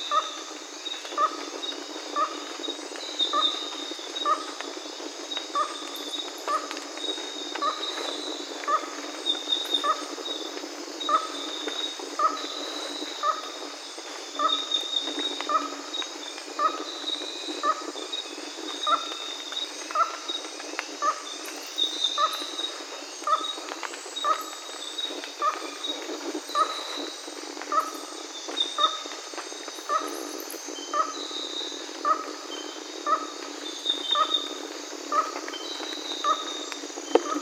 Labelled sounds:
Cryptic Forest Falcon (Micrastur mintoni)
- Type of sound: call